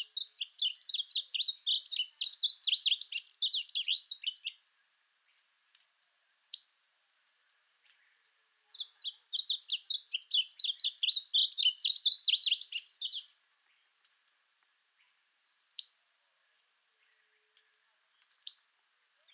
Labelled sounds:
Varied Bunting (Passerina versicolor)